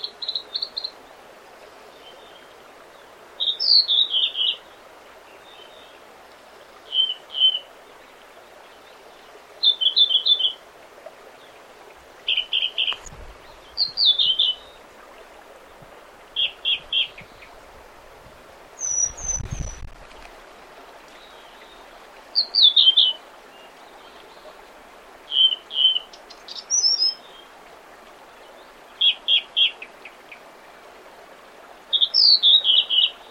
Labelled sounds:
Firethroat (Calliope pectardens)
- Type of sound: song